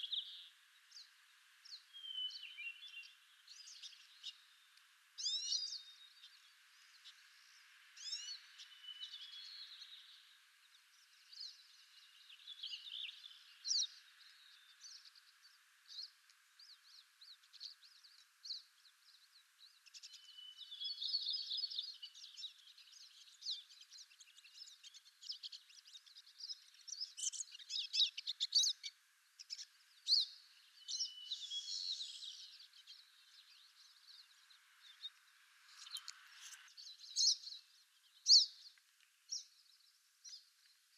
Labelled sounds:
Pine Siskin (Spinus pinus)